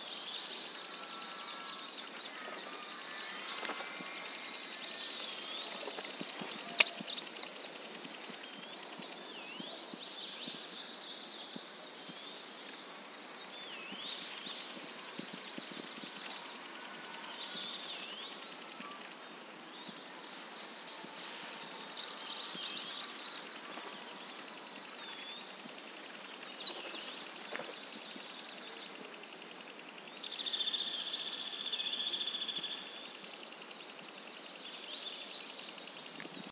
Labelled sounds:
Hodgson's Treecreeper (Certhia hodgsoni)